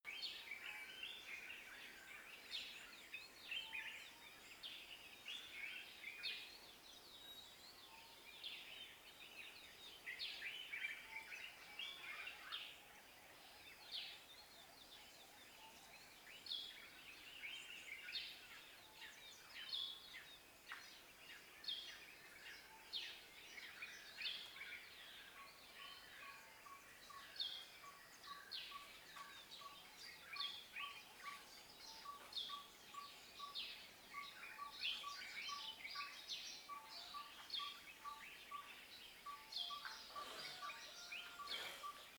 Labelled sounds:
African Blue Flycatcher (Elminia longicauda)
- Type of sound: song
- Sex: male
- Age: adult
- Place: Mbam et Djerem National Park, WCS headquarters, Cameroon
- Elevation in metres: 850
- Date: 2019-03-13 06:00
- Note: I observed and heard a male on woodland savanna near the ground